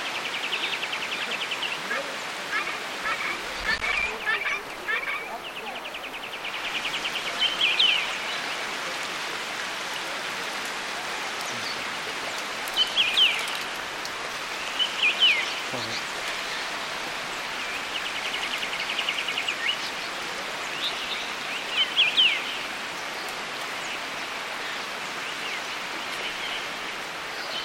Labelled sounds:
Brown-cheeked Laughingthrush (Trochalopteron henrici)